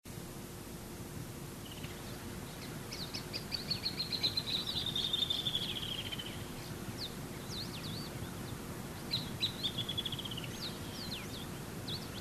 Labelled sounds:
Creamy-crested Spinetail (Cranioleuca albicapilla)
- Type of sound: duet, song
- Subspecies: albigula
- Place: Apurímac: Cerro Turronmocco, Peru
- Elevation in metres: 3500
- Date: 1987-03-18
- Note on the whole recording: Ref. tape 3A 327-334, 453-,,,-525